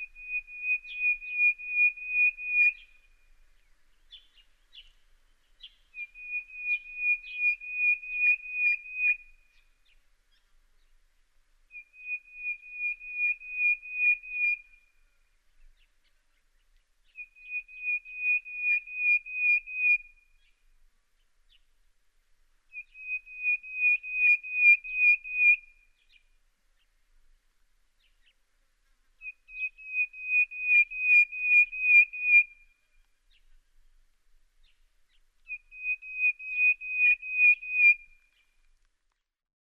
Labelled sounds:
Chestnut Quail-thrush (Cinclosoma castanotum)
- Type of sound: song